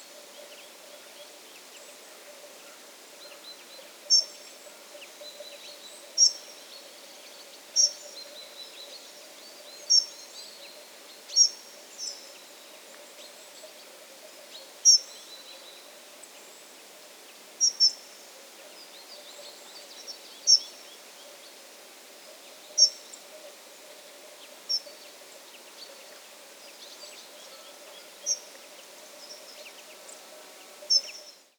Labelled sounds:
Dunnock (Prunella modularis)
- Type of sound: call